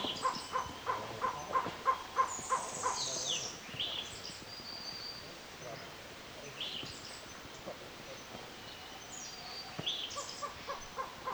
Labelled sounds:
Slaty-tailed Trogon (Trogon massena)
- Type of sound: song